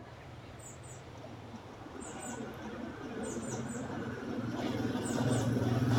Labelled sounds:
Kessler's Thrush (Turdus kessleri)
- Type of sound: begging call
- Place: Yu Shu Zang Zu Zi Zhi Zhou, Qinghai, China
- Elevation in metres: 3700
- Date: 2023-06-21 13:39